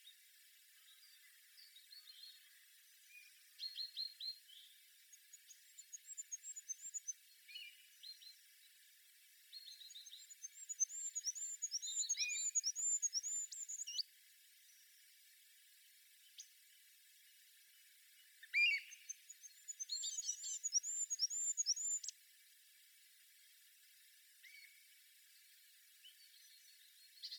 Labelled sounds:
Goldcrest (Regulus regulus)
- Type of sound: song